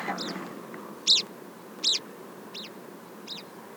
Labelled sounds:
Richard's Pipit (Anthus richardi)
- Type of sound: flight call
- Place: Pisa, Provincia di Pisa, Toscana, Italy
- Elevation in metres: 0
- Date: 2015-12-02 11:00